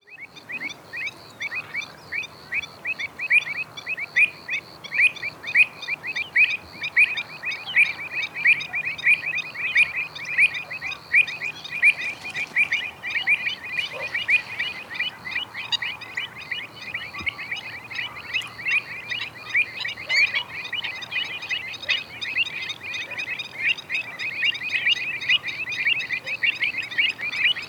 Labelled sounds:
Pied Avocet (Recurvirostra avosetta)
- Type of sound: flight call
- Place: Salinas da Ribeira do Almargem, Tavira, Faro, Portugal
- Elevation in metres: 0
- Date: 2020-05-20 21:02